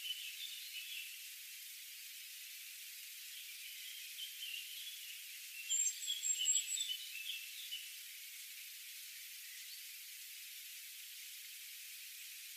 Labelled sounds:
Common Firecrest (Regulus ignicapilla)